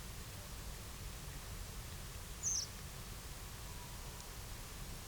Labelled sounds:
Redwing (Turdus iliacus)
- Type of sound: aberrant, flight call, nocturnal flight call
- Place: Tjele, Viborg Municipality, Central Denmark Region, Denmark
- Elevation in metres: 10
- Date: 2022-11-13 05:30